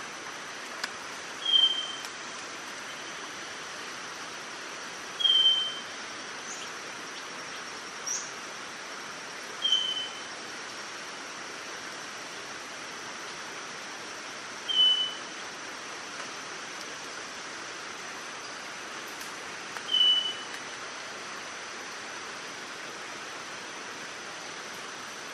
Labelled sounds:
Southern Nightingale-Wren (Microcerculus marginatus)
- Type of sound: song